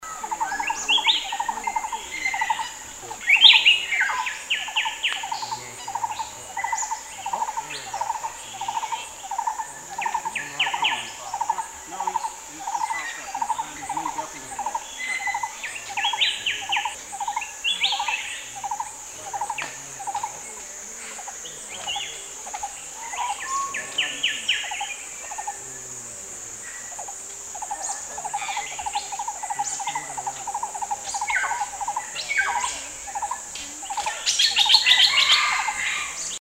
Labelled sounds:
Black-crested Bulbul (Rubigula flaviventris)
- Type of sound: song
- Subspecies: negata
- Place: Kaeng Krachen National Park, Khao Pakarang, KM 7-12, Phetchaburi, Thailand
- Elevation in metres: 300
- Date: 2012-01-24